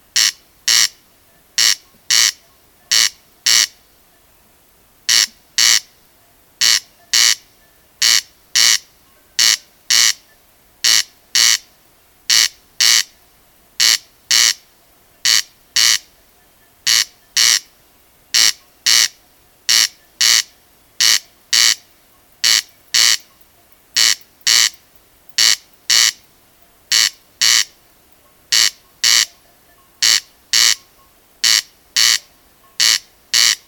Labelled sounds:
Corn Crake (Crex crex)
- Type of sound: song